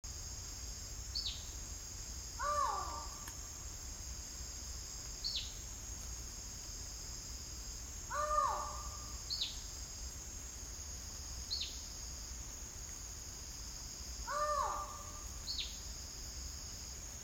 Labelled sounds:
Collared Forest Falcon (Micrastur semitorquatus)
- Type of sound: call
- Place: Centro de Investigación y Conservación de Río Los Amigos (CICRA), Peru
- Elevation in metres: 260
- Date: 2018-06-09 15:00